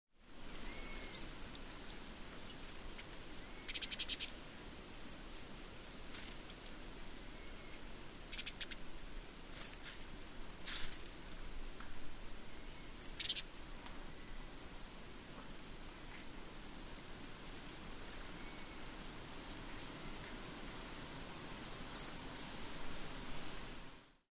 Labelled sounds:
Tasmanian Scrubwren (Sericornis humilis)
- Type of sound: call
- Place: McPhersons Road, Adventure Bay, Tasmania, Australia
- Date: 2023-10-30 15:00